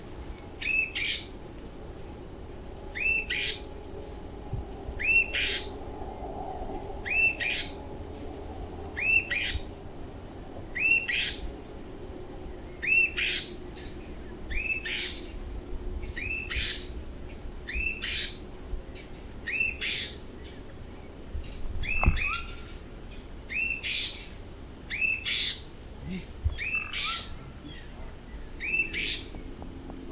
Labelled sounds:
Guianan Warbling Antbird (Hypocnemis cantator)
- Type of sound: call
- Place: Manaus, Amazonas, Brazil
- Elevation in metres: 110
- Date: 2016-07-09 08:00